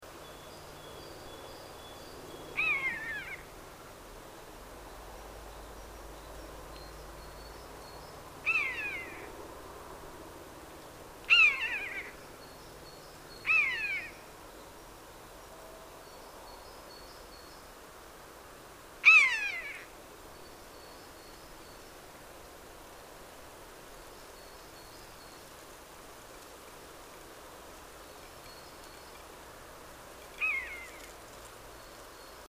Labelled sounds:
Common Buzzard (Buteo buteo)
- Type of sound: call
- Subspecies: buteo
- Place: Nature Reserve Colony of Grey Herons in Glinki, Poland
- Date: 2012-03-05 15:00